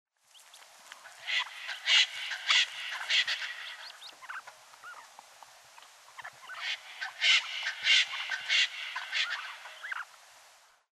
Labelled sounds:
Chestnut-naped Spurfowl (Pternistis castaneicollis)
- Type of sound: song
- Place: Sanetti Plateau, Bale mountains, Ethiopia
- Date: 2015-12-12 6:30